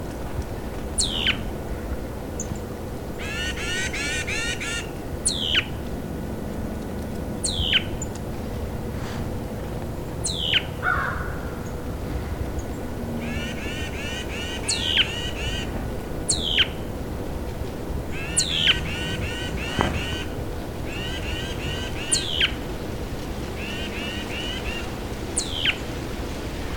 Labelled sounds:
Tufted Titmouse (Baeolophus bicolor)
- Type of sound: call
- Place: Michigan, Kensington Metropark, United States
- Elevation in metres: 300
- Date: 2007-02-23
- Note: Two birds calling; score for 'tee-up' call